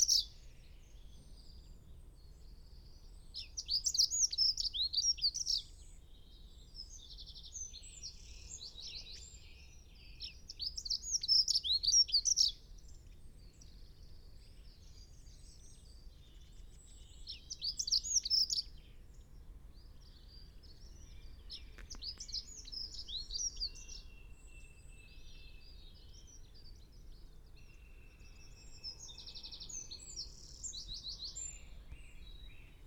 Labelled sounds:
Dunnock (Prunella modularis)
- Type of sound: song